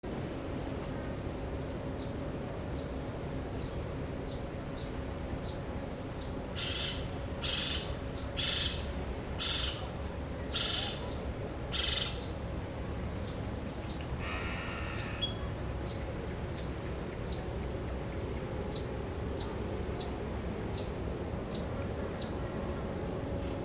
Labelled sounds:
American Redstart (Setophaga ruticilla)
- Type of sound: call
- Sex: male
- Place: Jesús, Atenas, Provincia de Alajuela, Costa Rica
- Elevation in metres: 850
- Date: 2017-01-24 09:30